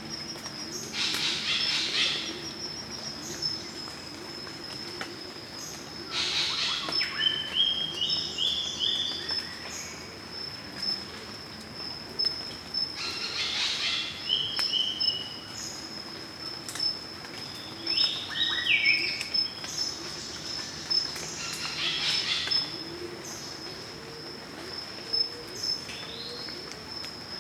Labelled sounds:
Spangled Drongo (Dicrurus bracteatus)
- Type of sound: call